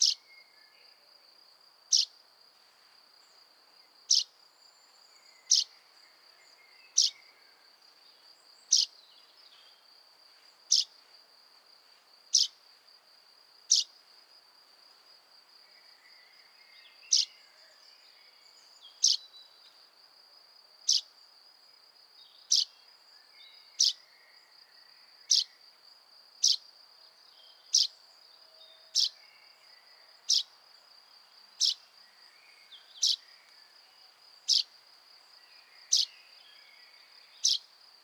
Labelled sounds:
Common Chaffinch (Fringilla coelebs)
- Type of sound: begging call